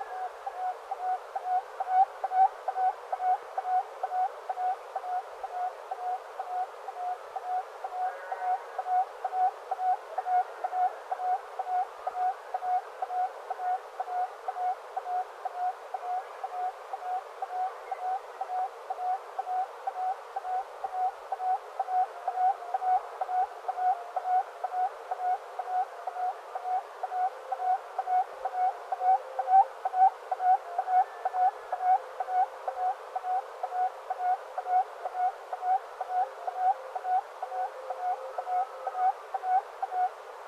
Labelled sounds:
Grey-breasted Seedsnipe (Thinocorus orbignyianus)